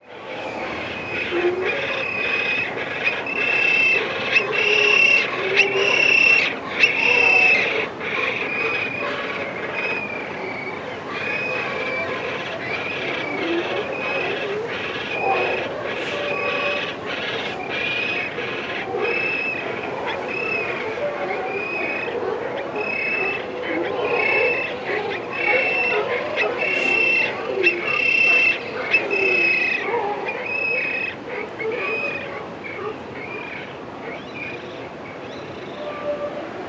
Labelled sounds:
Cassin's Auklet (Ptychoramphus aleuticus)
- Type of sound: song
- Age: adult
- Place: San Francisco, San Francisco County, California, United States
- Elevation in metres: 10
- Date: 2023-11-03 22:30
- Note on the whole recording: Song from several Cassin's Auklets, recorded at close range at the North Landing gap on Southeast Farallon Island, on a foggy, moonless night. Many California Sea Lions calling in the background too